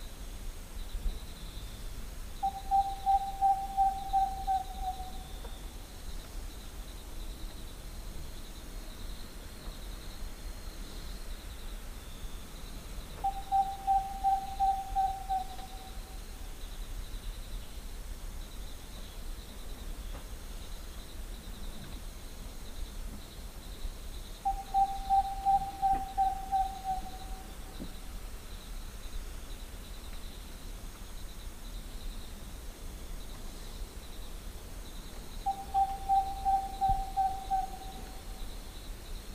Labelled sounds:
Rainforest Scops Owl (Otus rutilus)
- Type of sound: song